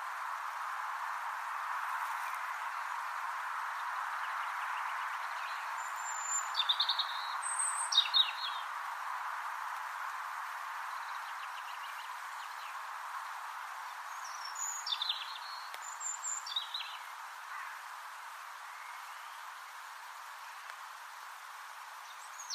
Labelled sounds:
European Robin (Erithacus rubecula)
- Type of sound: song